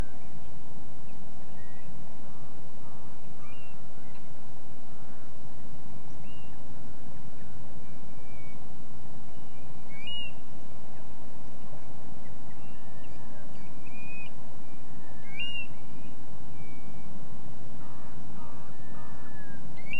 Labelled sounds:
European Golden Plover (Pluvialis apricaria)
- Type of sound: flight call
- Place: Ballyvoge, Cork, County Cork, Ireland
- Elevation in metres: 50
- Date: 2021-10-31 08:00